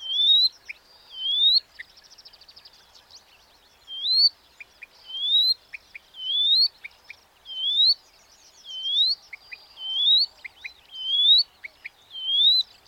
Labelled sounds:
Blyth's Reed Warbler (Acrocephalus dumetorum)
- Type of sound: song